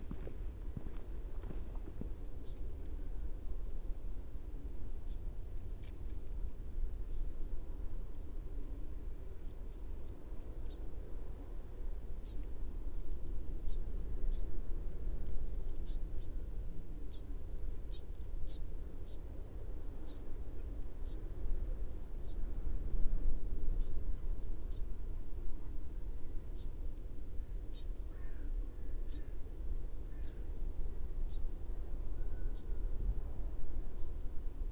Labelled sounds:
Dunnock (Prunella modularis)
- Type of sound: call
- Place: Ryedale (near West Lutton), North Yorkshire, England, United Kingdom
- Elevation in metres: 100
- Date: 2015-01-13 08:26